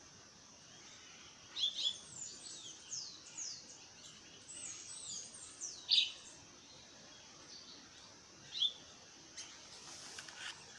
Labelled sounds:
Thick-billed Euphonia (Euphonia laniirostris)
- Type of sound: call, song
- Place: El Valle de Antón, Coclé Province, Panama
- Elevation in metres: 600
- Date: 2021-02-14 10:46
- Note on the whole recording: Wing whurr at 2:44 as a euphonia flew past my right ear (I felt the wind from the little bird)